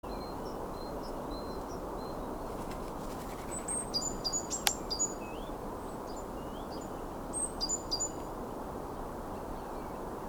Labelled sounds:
Great Tit (Parus major)
- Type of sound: call
- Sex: male
- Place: Cheboksary, gorod Cheboksary, Республика Чувашская - Чувашия, Russian Federation
- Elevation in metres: 190
- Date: 2015-03-27 09:30